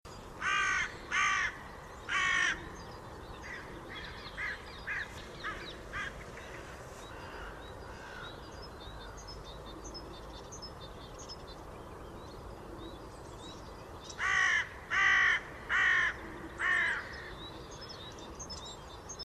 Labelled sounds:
Carrion Crow (Corvus corone)
- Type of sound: call
- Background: Great Tit (Parus major), Rook (Corvus frugilegus)
- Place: Handschuhsheimer Feld, (near Heidelberg), Baden-Württemberg, Germany
- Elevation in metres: 110
- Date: 2019-02-21 10:39